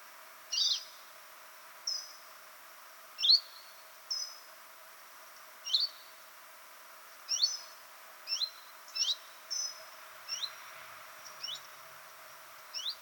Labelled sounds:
Common Chiffchaff (Phylloscopus collybita)
- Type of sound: call